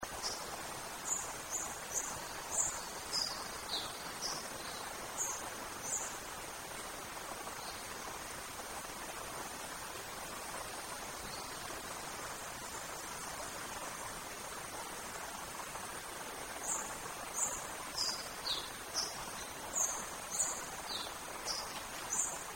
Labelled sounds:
Scaly-breasted Hummingbird (Phaeochroa cuvierii)
- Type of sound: song
- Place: Torti Arriba, Panama Prov., Panama
- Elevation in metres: 250
- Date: 2011-09-12 15:30